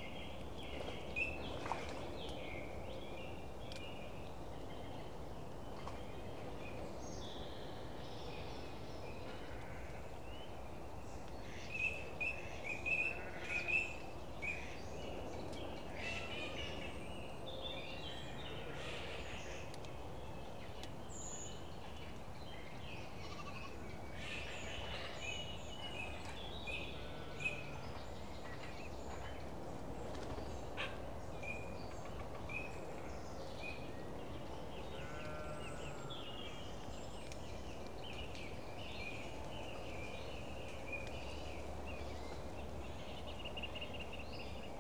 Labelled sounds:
Eurasian Teal (Anas crecca)
- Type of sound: call